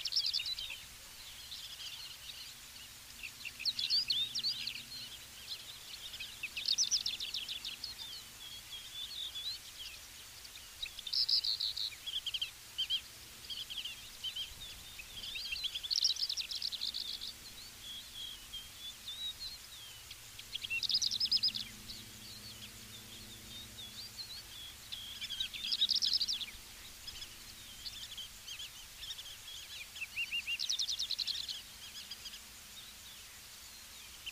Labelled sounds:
Greater Short-toed Lark (Calandrella brachydactyla)
- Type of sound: song